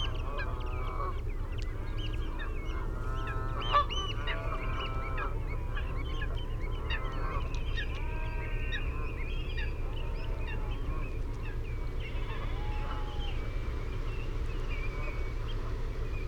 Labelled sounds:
Canada Goose (Branta canadensis)
- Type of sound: call